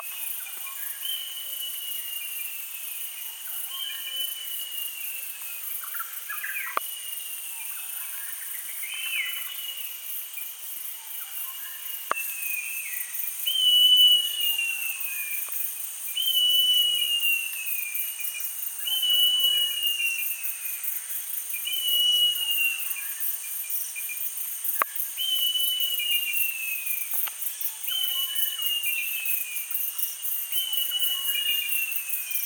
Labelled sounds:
Long-tailed Hawk (Urotriorchis macrourus)
- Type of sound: call
- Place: Bobiri Butterfly Reserve, Ghana
- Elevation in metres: 220
- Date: 2018-04-07 08:30
- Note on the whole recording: Single individual calling initially from further away, then flew closer after about 15 seconds and recorded with louder calls in high canopy, about 20 meters above ground. Flew away after about one minute